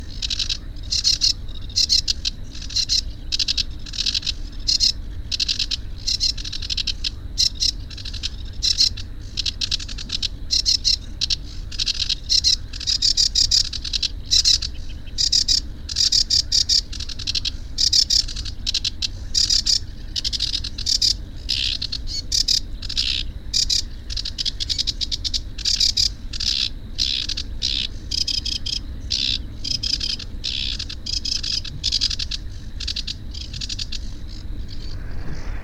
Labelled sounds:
Sedge Warbler (Acrocephalus schoenobaenus)
- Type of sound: song
- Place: Saint-Vigor-d'Ymonville, Seine-Maritime, Normandie, France
- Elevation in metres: 0
- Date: 2019-04-23 04:30
- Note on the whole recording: TascamDR05 and Wildtronics parabole